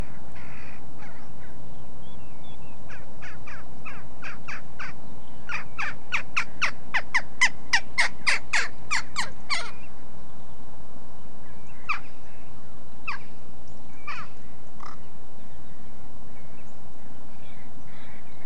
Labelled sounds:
Western Jackdaw (Coloeus monedula)
- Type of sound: flight call
- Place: Ballyvoge, Cork, County Cork, Ireland
- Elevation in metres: 50
- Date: 2021-09-28 08:00